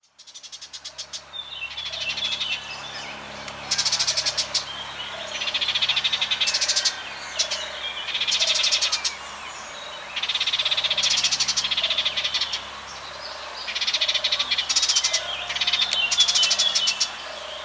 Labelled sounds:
Melodious Warbler (Hippolais polyglotta)
- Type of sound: alarm call
- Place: Busa di Giaretta, Padova, Veneto, Italy
- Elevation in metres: 50
- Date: 2018-06-23 09:30